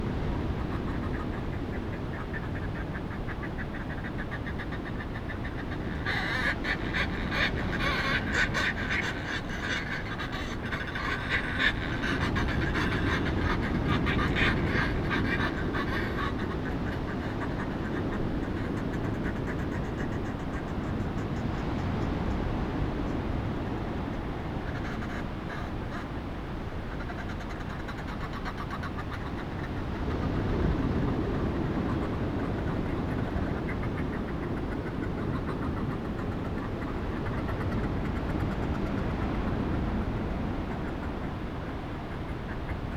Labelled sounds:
Northern Fulmar (Fulmarus glacialis)
- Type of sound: call
- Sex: female, male
- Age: adult
- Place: Scarborough District (near Whitby), North Yorkshire, England, United Kingdom
- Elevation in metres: 10
- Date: 2020-02-21 10:11
- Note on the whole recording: Fulmar call ... DPA 4060 to Zoom H5 ... not filtered ... background noise ... lav mics clipped to sandwich box